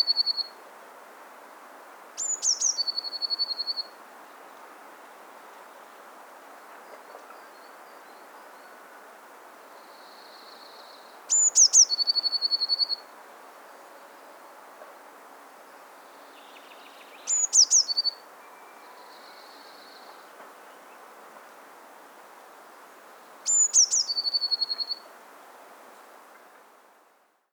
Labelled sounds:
Eurasian Blue Tit (Cyanistes caeruleus)